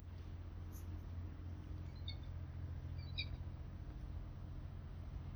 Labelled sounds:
Peregrine Falcon (Falco peregrinus)
- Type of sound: call
- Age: adult
- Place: Villeurbanne, Rhône, Auvergne-Rhône-Alpes, France
- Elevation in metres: 170
- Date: 2021-01-18 07:30